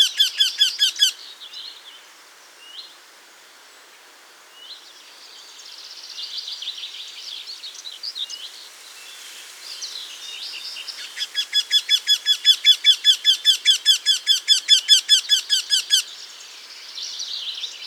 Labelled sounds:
Eurasian Wryneck (Jynx torquilla)
- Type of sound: song